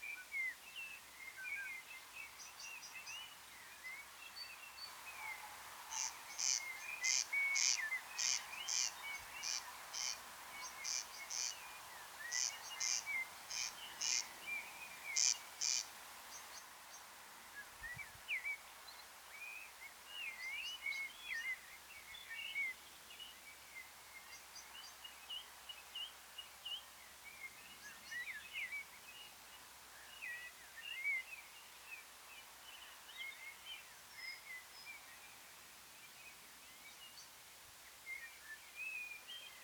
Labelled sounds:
Corn Crake (Crex crex)
- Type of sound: song
- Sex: male
- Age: adult
- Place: Lippe (near Detmold), Detmold, Nordrhein-Westfalen, Germany
- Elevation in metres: 170
- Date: 2021-06-07 21:50
- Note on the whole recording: Amplification and shortening of the blank between the two song stretches were done on this recording. Audiomoth v1.1.0